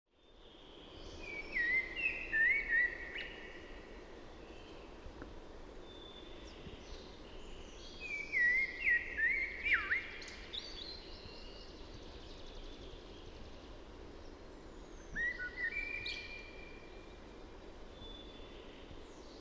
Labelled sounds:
Common Blackbird (Turdus merula)
- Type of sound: song
- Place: Piteå Municipality, Norrbottens län, Sweden
- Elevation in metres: 30
- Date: 2019-05-27 07:50